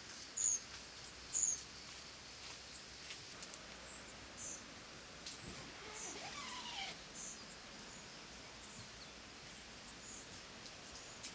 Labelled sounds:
Mediterranean Flycatcher (Muscicapa tyrrhenica)
- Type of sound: call